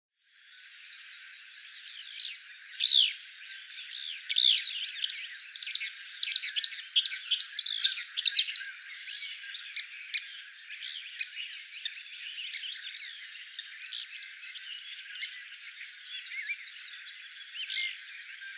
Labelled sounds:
Couch's Kingbird (Tyrannus couchii)
- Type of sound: song
- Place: Santa Ana National Wildlife Refuge, Texas, United States
- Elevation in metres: 30
- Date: 2012-04-12 07:16
- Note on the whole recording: Plain Chachalacas in backgound